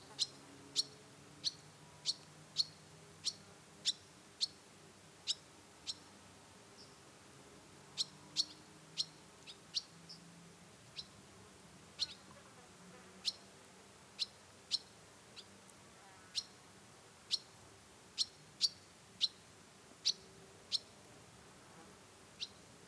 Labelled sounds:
Barn Swallow (Hirundo rustica)